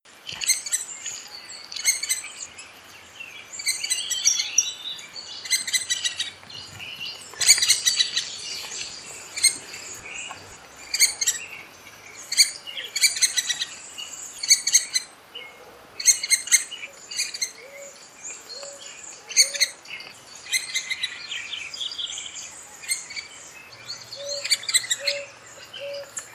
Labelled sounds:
Little Woodpecker (Veniliornis passerinus)
- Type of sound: call
- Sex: male, uncertain
- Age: adult
- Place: Reserva do Setor Sítio de Recreio Caraíbas-Goiânia, Goiás, Brazil
- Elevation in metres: 750
- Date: 2020-07-08 8:47